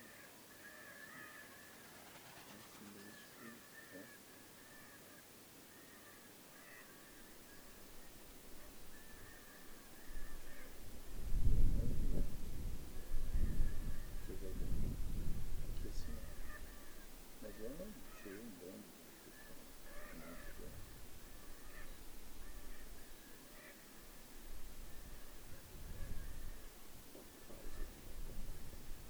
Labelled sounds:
Lear's Macaw (Anodorhynchus leari)
- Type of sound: call